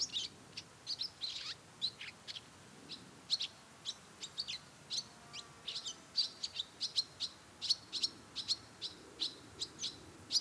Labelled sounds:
Barn Swallow (Hirundo rustica)